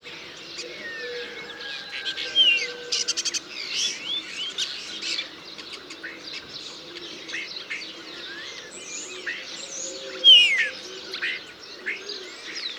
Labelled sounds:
Spotless Starling (Sturnus unicolor)
- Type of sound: song
- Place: Moraleja de Mata Cabras, Avila Province, Spain
- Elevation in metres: 800
- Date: 2013-03-28 06:44
- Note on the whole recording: Song from a flock